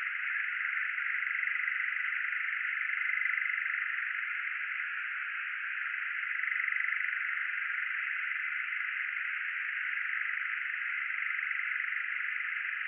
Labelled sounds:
European Nightjar (Caprimulgus europaeus)
- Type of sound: song